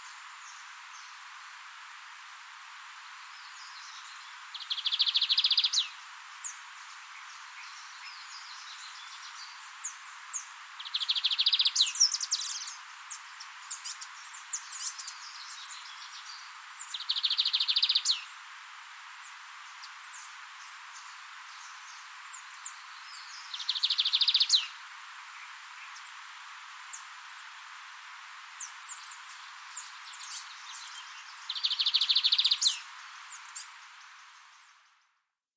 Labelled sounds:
Lined Seedeater (Sporophila lineola)
- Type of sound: song